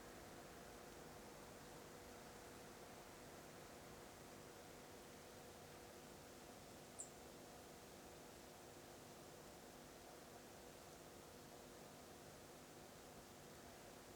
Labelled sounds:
Song Thrush (Turdus philomelos)
- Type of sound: flight call, nocturnal flight call
- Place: Wijk bij Duurstede, Utrecht, Netherlands
- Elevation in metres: 4
- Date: 2020-03-18 00:00